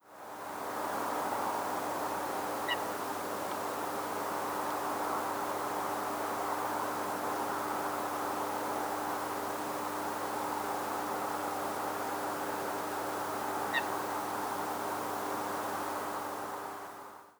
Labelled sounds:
Eurasian Coot (Fulica atra)
- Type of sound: nocturnal flight call
- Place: Tartu, Tartu City, Tartu maakond, Estonia
- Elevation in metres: 70
- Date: 2020-04-19 23:00